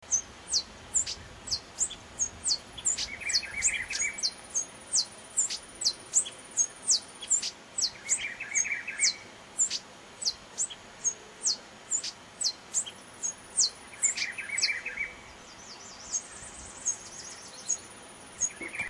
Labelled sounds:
Grey-throated Warbling Finch (Microspingus cabanisi)
- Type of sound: song
- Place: Villa Serrana, Lavalleja, Uruguay
- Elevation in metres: 00
- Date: 2006-09-17 9:20